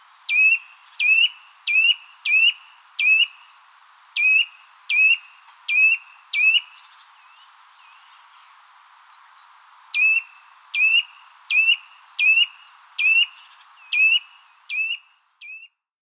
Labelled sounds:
Eurasian Nuthatch (Sitta europaea)
- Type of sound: call
- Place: Huéscar (near Castril), Granada, Andalucía, Spain
- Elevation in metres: 1300
- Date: 2017-04-09 13:00